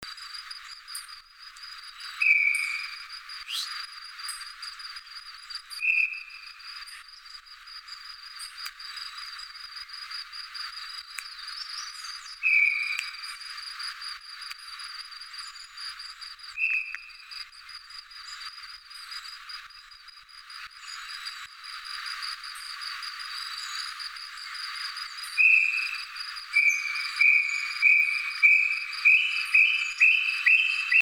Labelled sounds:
Brown Tinamou (Crypturellus obsoletus)
- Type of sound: song
- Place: São José dos Campos, São Paulo, Brazil
- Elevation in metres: 700
- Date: 2011-06-26 10:00